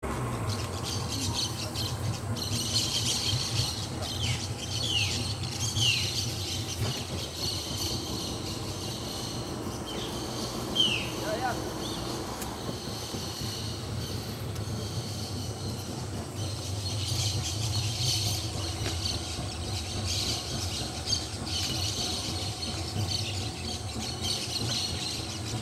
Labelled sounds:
Cobalt-winged Parakeet (Brotogeris cyanoptera)
- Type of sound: flight call
- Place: Amazon Basin, Rio Napo, Panacocha, Ecuador
- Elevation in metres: 240
- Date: 2003-07-05 09:00
- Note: Upon arriving at Panacocha Lodge, heard many of these parakeets